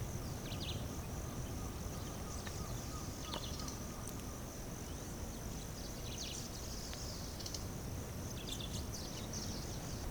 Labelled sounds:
Chivi Vireo (Vireo chivi)
- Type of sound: song
- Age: adult
- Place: São Sebastião, Praia da Juréia São Paulo-SP Brasil, Brazil
- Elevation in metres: 10
- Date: 2022-09-27 12:30
- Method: in the hand